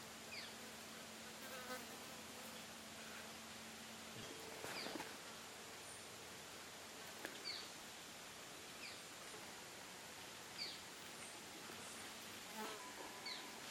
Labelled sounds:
White-flanked Antwren (Myrmotherula axillaris)
- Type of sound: call
- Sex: female
- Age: adult
- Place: Sinop, Mato Grosso, Estrada Clotilde, Brazil
- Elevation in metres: 380
- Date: 2023-02-18 9:38
- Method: in the hand